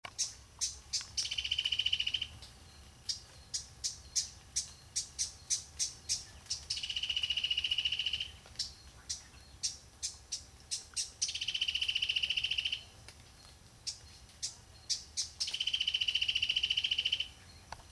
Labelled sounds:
Trilling Gnatwren (Ramphocaenus melanurus)
- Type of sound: song
- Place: Sítio do Cervo, Miracatu-SP, Brazil
- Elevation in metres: 60
- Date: 2010-05-26 18:06